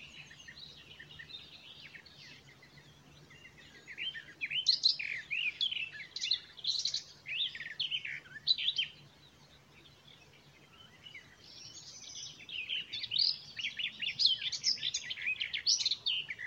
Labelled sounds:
Garden Warbler (Sylvia borin)
- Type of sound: song